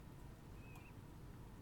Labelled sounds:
Common Ringed Plover (Charadrius hiaticula)
- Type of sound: nocturnal flight call
- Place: Oviedo, Asturias, Principado de Asturias, Spain
- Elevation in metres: 400
- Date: 2020-04-03 03:30